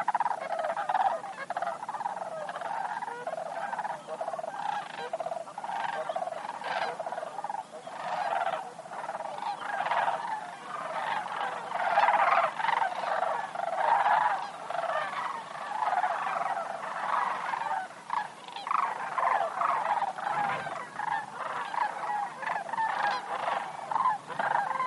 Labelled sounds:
Sandhill Crane (Antigone canadensis)
- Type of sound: call